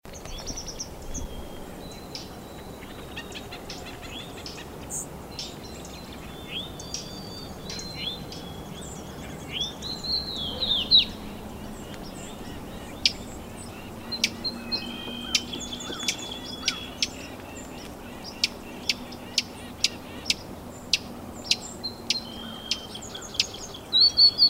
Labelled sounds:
Red Fox Sparrow (Passerella iliaca)
- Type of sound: call, song
- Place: Seven Islands Wildlife Refuge, Knoxville, Tennessee, United States
- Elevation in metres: 200
- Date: 2011-10-26
- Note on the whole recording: Blue Jay doing a good Coopers Hawk at the beginning